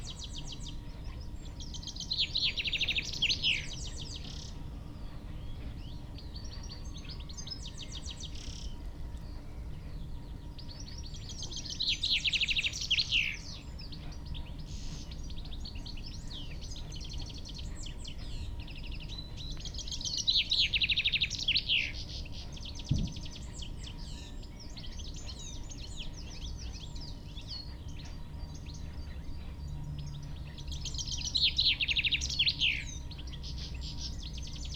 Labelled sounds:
Common Chaffinch (Fringilla coelebs)
- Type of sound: song
- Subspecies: coelebs
- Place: Ryedale District, (near Weaverthorpe), North Yorkshire, England, United Kingdom
- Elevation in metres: 110
- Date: 2024-04-26 06:36